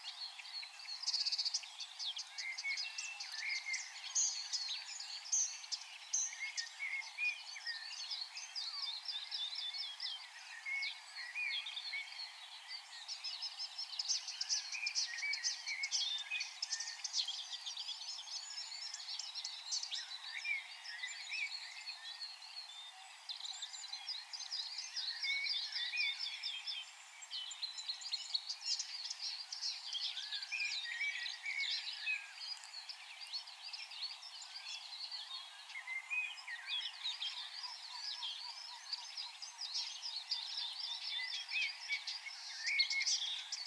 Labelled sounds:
Common Blackbird (Turdus merula)
- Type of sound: song